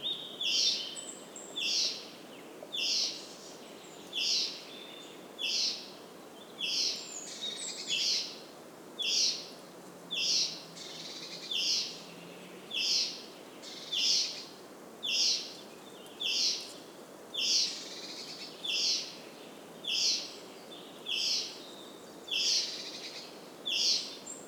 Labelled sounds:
Common Chaffinch (Fringilla coelebs)
- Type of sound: call